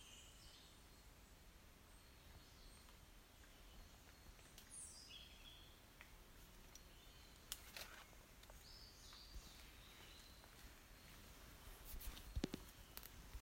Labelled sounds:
Grey-breasted Wood Wren (Henicorhina leucophrys)
- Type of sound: song